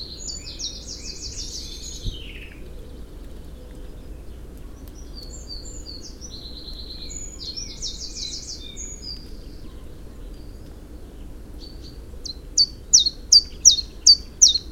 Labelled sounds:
Common Chiffchaff (Phylloscopus collybita)
- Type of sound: song